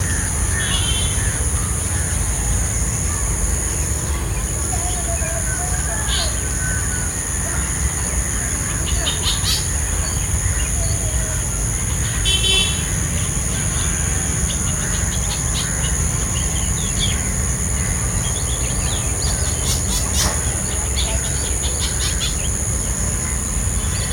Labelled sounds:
Ashy Woodswallow (Artamus fuscus)
- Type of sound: call, song
- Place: Mallapuzhassery, Pathanamthitta, Kerala, India
- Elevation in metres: 10
- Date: 2018-10-15 08:30